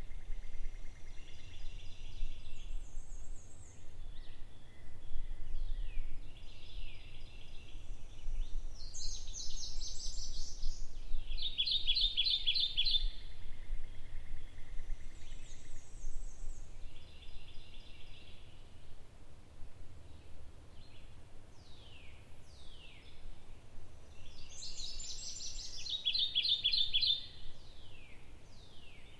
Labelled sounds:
Kentucky Warbler (Geothlypis formosa)
- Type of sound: song